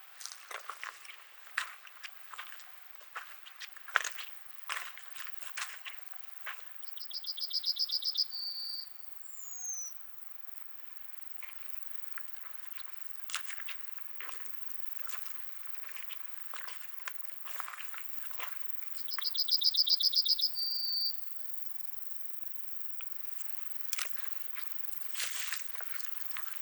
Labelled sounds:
Yellowhammer (Emberiza citrinella)
- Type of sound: song